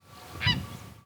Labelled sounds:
Purple Heron (Ardea purpurea)
- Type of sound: flight call
- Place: Sapal da Aldeia Nova, Vila Real de Santo António, Faro District, Portugal
- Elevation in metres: 0
- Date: 2022-06-18 09:22